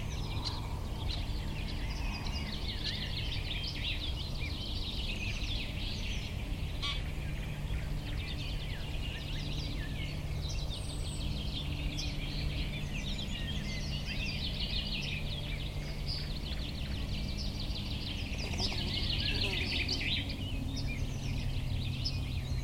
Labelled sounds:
Red-backed Shrike (Lanius collurio)